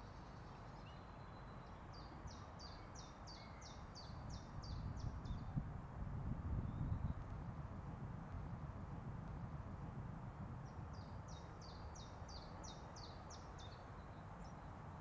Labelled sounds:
Common Chiffchaff (Phylloscopus collybita)
- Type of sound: song